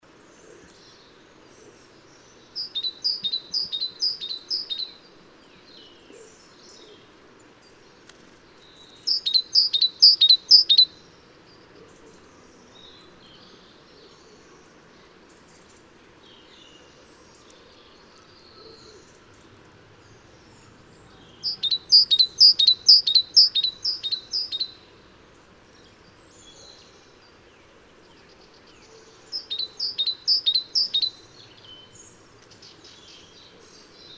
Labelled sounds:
Great Tit (Parus major)
- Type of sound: song
- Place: El Baix Llobregat (near Abrera), Barcelona, Catalunya, Spain
- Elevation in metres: 90
- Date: 2020-03-08 10:30